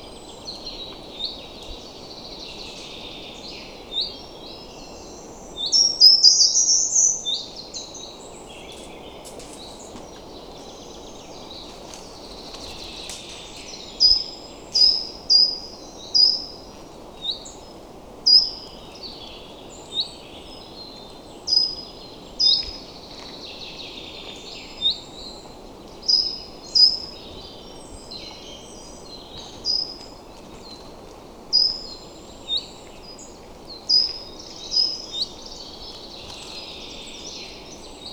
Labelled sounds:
Short-toed Treecreeper (Certhia brachydactyla)